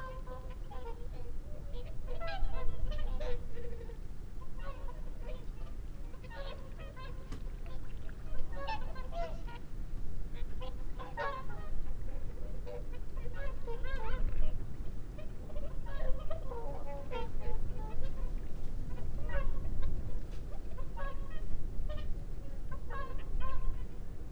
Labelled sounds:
Whooper Swan (Cygnus cygnus)